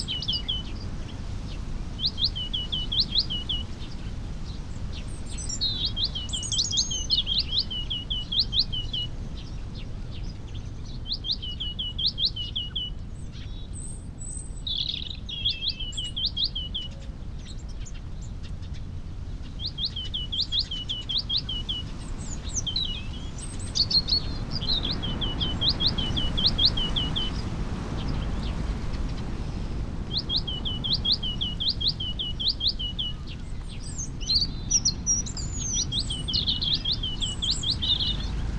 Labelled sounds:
Great Tit (Parus major)
- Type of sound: call